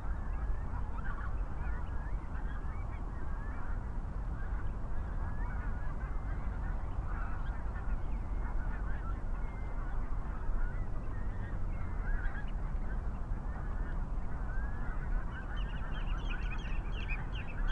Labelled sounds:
Pink-footed Goose (Anser brachyrhynchus)